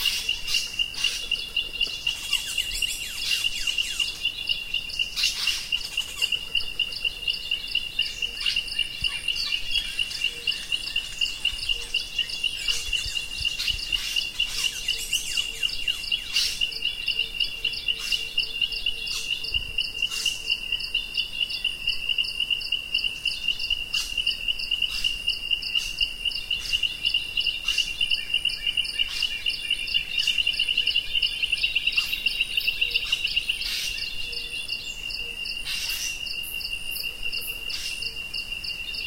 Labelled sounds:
Red-vented Malimbe (Malimbus scutatus)